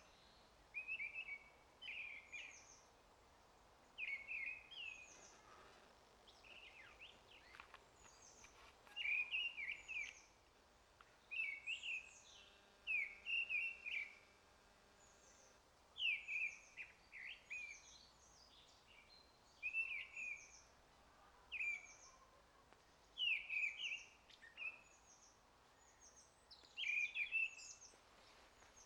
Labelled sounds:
Mistle Thrush (Turdus viscivorus)
- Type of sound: song